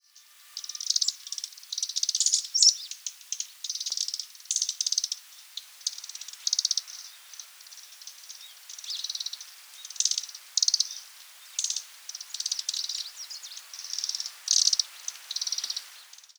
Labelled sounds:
Red-breasted Flycatcher (Ficedula parva)
- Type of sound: call
- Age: adult
- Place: Khar Turan National Park (near Biyārjomand), Shahrud, Semnan, Iran
- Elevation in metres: 1100
- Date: 2019-04-27 09:00